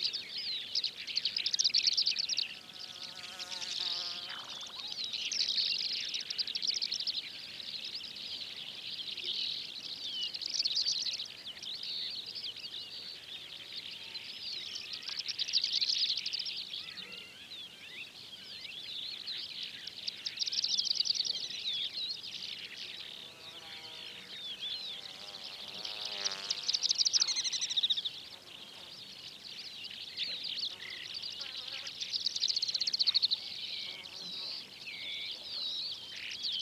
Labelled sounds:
Black-bellied Sandgrouse (Pterocles orientalis)
- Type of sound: flight call